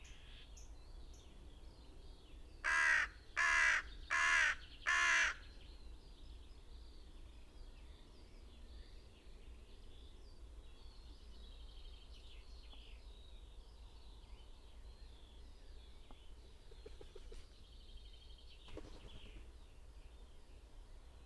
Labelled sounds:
Carrion Crow (Corvus corone)
- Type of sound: call
- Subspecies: corone
- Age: adult
- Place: Ryedale District (near West Heslerton), North Yorkshire, England, United Kingdom
- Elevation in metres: 150
- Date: 2020-06-09 07:41
- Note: Crow call ... dpa 4060s in parabolic to MixPre3 ... not edited ... background noise